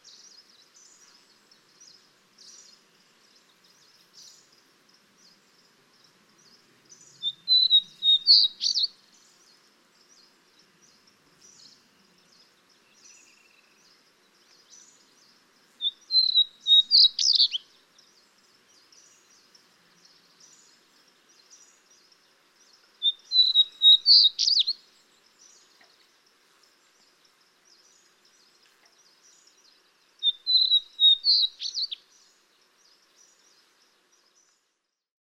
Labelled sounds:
White-bellied Redstart (Luscinia phaenicuroides)
- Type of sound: song